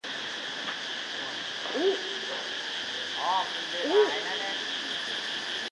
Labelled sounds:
Spotted Wood Owl (Strix seloputo)
- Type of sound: call
- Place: Sa Khu, Amphoe Thalang, Chang Wat Phuket, Thailand
- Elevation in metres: 10
- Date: 2019-03-05 20:15
- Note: Two birds (most probably a pair) start calling every evening at sunset for a short time. In tall Casuarina-trees near beach above restaurants and busy street